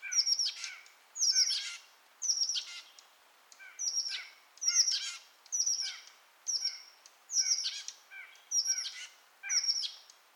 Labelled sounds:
White-breasted Nuthatch (Sitta carolinensis)
- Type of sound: call